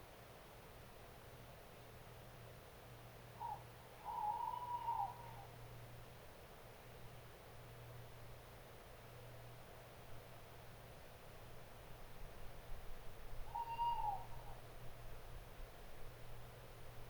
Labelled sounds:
Tawny Owl (Strix aluco)